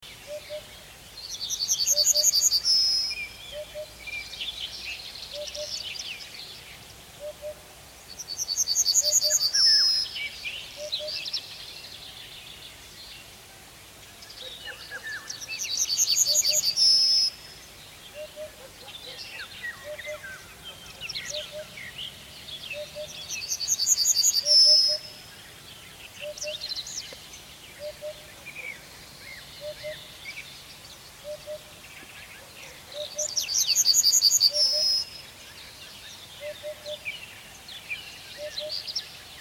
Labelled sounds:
Yellowhammer (Emberiza citrinella)
- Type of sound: song
- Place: Gomel Region, Turov, Belarus
- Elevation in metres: 120
- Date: 2012-06-14